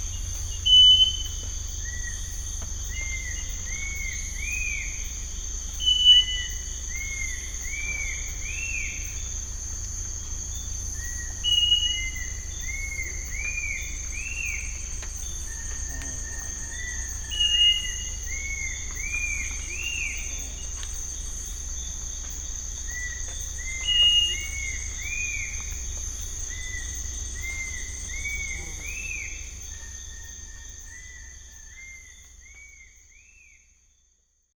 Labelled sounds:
Southern Nightingale-Wren (Microcerculus marginatus)
- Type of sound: song